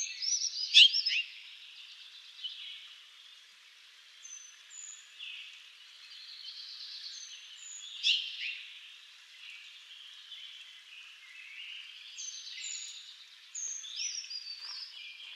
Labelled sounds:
Brown Creeper (Certhia americana)
- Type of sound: song